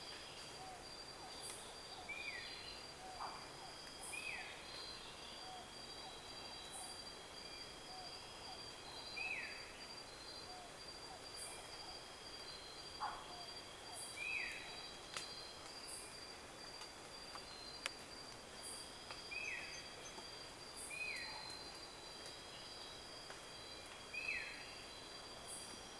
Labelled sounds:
Spotted Wood Kingfisher (Actenoides lindsayi)
- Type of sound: call